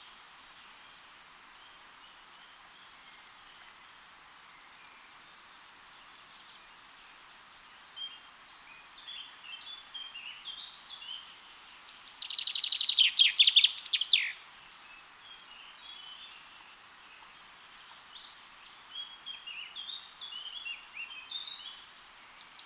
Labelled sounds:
Common Chaffinch (Fringilla coelebs)
- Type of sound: song